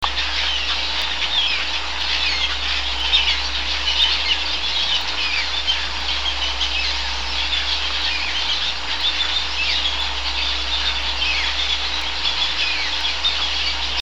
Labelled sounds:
Western Cattle Egret (Bubulcus ibis)
- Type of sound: call
- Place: Instituto Ricardo Brennand, Recife, state of Pernambuco, Brazil
- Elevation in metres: 0
- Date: 2006-09-10 16:30
- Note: Dam with trees